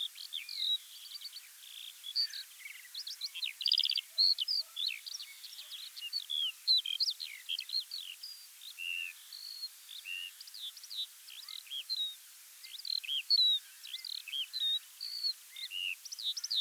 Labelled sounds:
Eurasian Skylark (Alauda arvensis)
- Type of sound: song